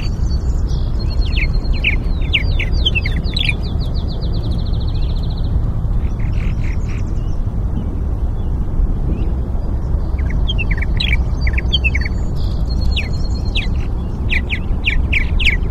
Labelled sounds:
Purple Martin (Progne subis)